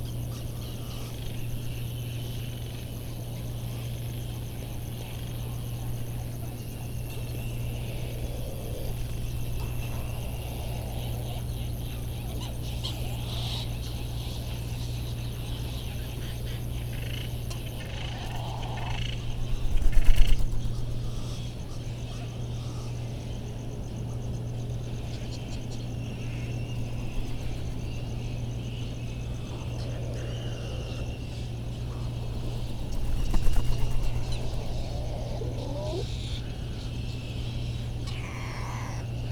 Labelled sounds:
Bonin Petrel (Pterodroma hypoleuca)